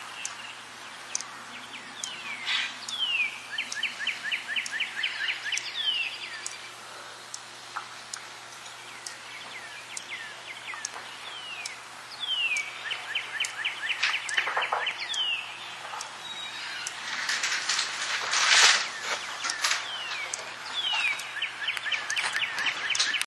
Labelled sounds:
Common Grackle (Quiscalus quiscula)
- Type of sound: song